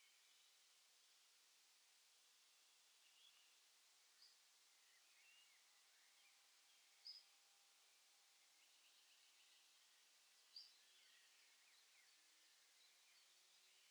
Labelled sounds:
Common Chiffchaff (Phylloscopus collybita)
- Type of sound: call